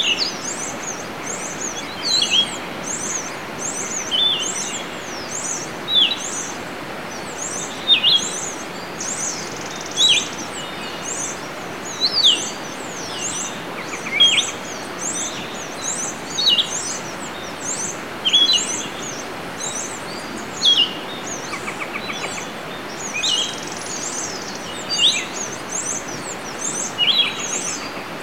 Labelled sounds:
Andean Solitaire (Myadestes ralloides)
- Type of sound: song